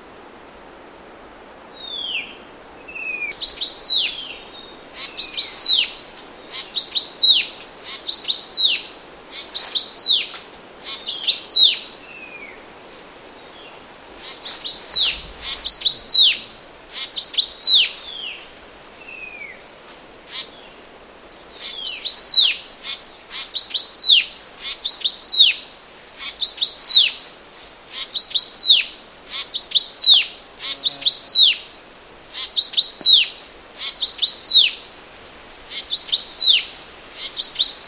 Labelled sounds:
Black-bibbed Monarch (Symposiachrus mundus)
- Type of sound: call